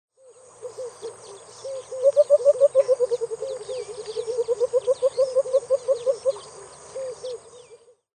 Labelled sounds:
Burchell's Coucal (Centropus burchellii)
- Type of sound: song
- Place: Nylsvley Nature Reserve, Limpopo, South Africa
- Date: 2013-02-02 17:00